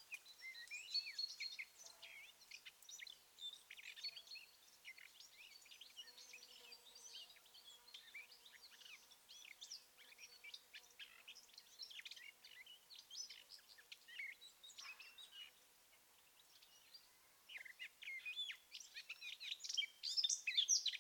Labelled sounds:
Eurasian Blackcap (Sylvia atricapilla)
- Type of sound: song